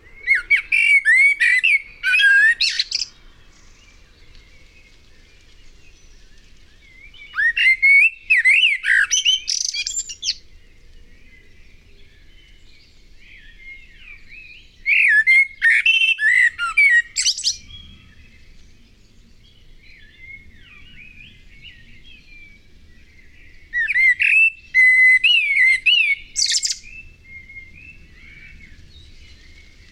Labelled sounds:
Common Blackbird (Turdus merula)
- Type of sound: song